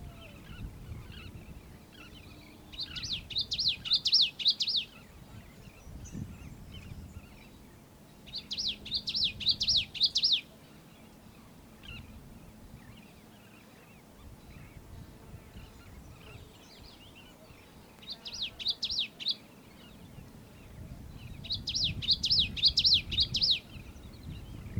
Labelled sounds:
Common Yellowthroat (Geothlypis trichas)
- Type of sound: song